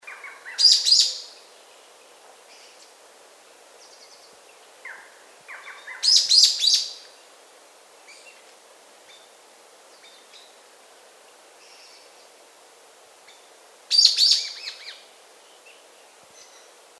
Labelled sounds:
Black-billed Scythebill (Campylorhamphus falcularius)
- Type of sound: call
- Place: Itatiaia NP, RJ, Brazil
- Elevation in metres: 1150
- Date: 2004-05-28 07:30